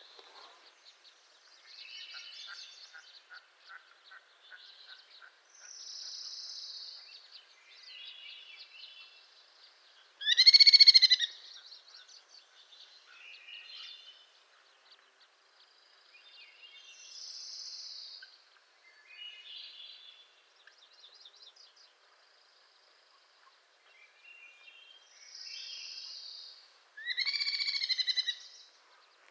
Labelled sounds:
Merlin (Falco columbarius)
- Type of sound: call